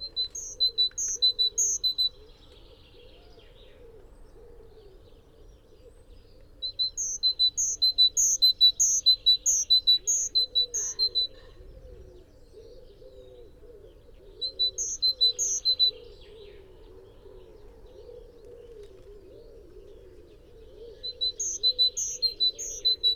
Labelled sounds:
Great Tit (Parus major)